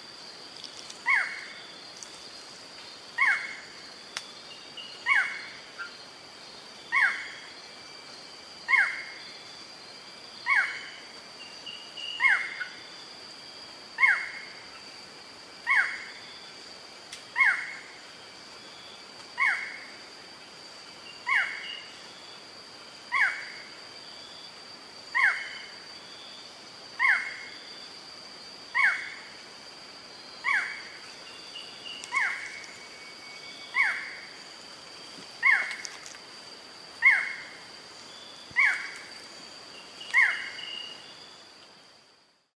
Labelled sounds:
Barred Forest Falcon (Micrastur ruficollis)
- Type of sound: song